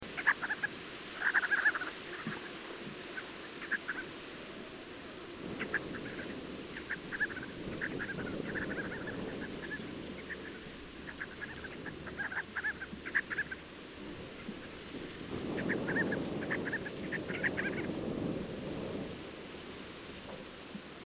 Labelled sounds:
Crowned Sandgrouse (Pterocles coronatus)
- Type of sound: flight call
- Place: Muntasar oasis, Oman
- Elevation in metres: 50
- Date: 2010-01-29 07:30
- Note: at last, great birds but unfortunately best I have